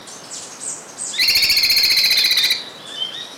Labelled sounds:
Merida Tapaculo (Scytalopus meridanus)
- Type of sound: call
- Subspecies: fuscicauda
- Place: Dinira National Park, Lara, Venezuela
- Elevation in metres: 2400
- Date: 2000-07-23 08:00
- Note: ID certainty 100%. (Archiv. tape 111 side B track 20 seq. A)